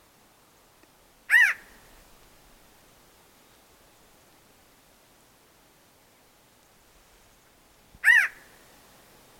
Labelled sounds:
Pinyon Jay (Gymnorhinus cyanocephalus)
- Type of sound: call
- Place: Mosca, Alamosa County, Colorado, United States
- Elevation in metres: 2400
- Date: 2019-03-16 07:13
- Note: A Pinyon Jay in a cottonwood near the ranch entrance. It stayed up there for the longest time, just giving this one call, slowly and steadily